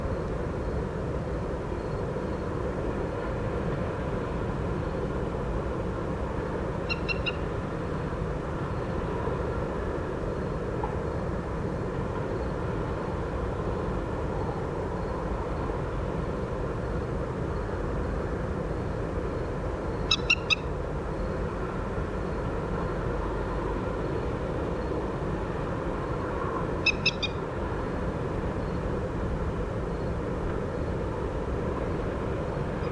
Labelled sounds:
Common Moorhen (Gallinula chloropus)
- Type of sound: nocturnal flight call
- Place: Devesa de L'Albufera, Valencia, Spain
- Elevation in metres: 0
- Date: 2024-04-18 02:30